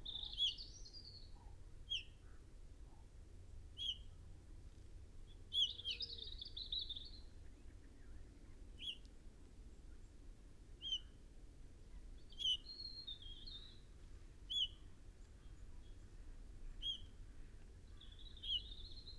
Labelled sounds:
Eurasian Bullfinch (Pyrrhula pyrrhula)
- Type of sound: call